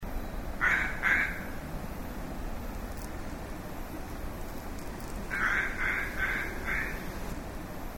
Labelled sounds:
Slender-billed Crow (Corvus enca)
- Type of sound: call
- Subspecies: celebensis
- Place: Sulawesi: nr Molino, Lompobattang Mts, Indonesia
- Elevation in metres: 1180
- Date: 2011-08-27 09:55